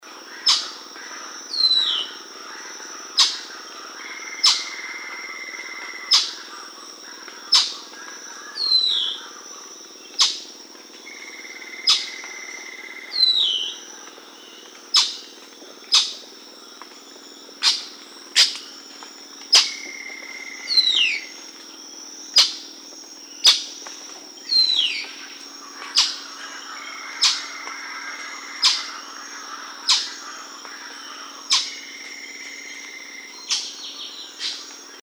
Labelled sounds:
Spot-winged Antshrike (Pygiptila stellaris)
- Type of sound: call
- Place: Reserva Extrativista Alto Juruá. Pedra Pintada, Brazil
- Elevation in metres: 240
- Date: 1999-09-13 06:45
- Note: Várzea forest on right bank - same male as recorded in XC235631 -perhaps a second, unseen bird was vocalizing too